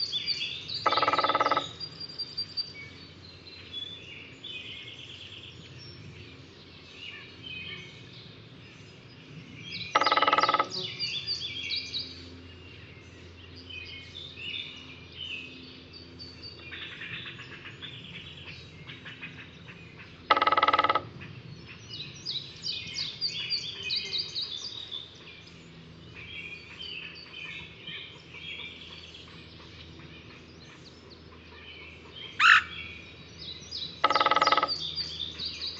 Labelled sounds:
Red-headed Woodpecker (Melanerpes erythrocephalus)
- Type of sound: call, drumming
- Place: Leeds (near Poynette), Columbia County, Wisconsin, United States
- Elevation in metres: 300
- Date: 2016-07-02 17:00